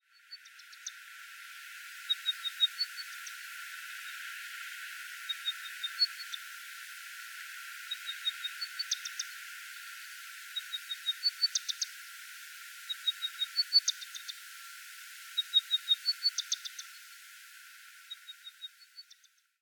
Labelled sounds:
Cloud Cisticola (Cisticola textrix)
- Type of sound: call
- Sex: male
- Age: adult
- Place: JB Marks Local Municipality (near Potchefstroom), Southern DC, North West, South Africa
- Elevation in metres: 1400
- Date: 2020-12-10 16:00
- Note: Calling while displaying high in the air